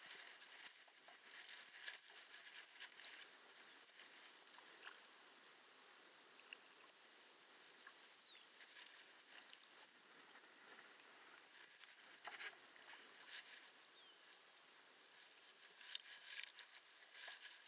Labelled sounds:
Savannah Sparrow (Passerculus sandwichensis)
- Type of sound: call